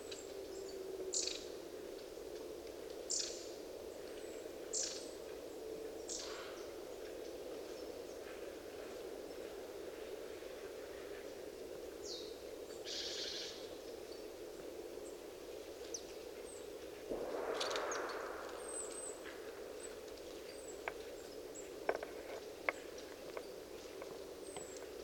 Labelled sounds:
Long-tailed Tit (Aegithalos caudatus)